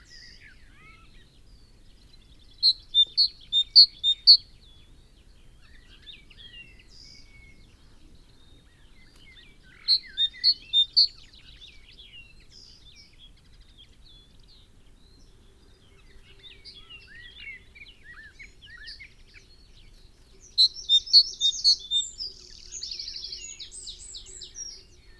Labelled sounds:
Great Tit (Parus major)
- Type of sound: call
- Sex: male
- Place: Ryedale District (near Helperthorpe), North Yorkshire, England, United Kingdom
- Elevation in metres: 80
- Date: 2013-05-01 06:26